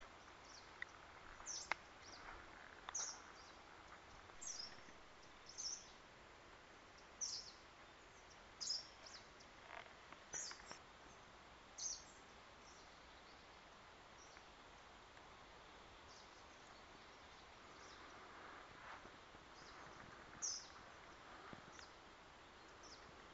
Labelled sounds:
Greenish Warbler (Phylloscopus trochiloides)
- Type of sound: call
- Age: juvenile
- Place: Morgaushskiy rayon, Chuvashia, Russian Federation
- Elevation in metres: 140
- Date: 2013-07-22 09:00